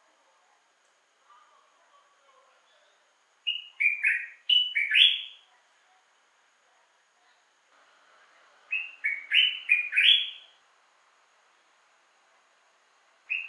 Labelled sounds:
Common Bulbul (Pycnonotus barbatus)
- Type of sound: song